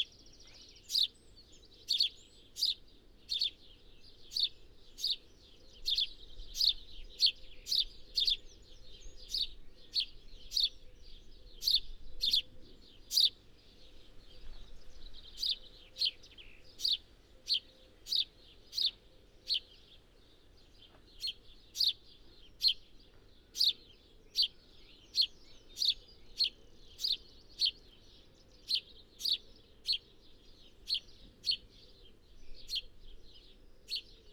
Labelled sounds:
House Sparrow (Passer domesticus)
- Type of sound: song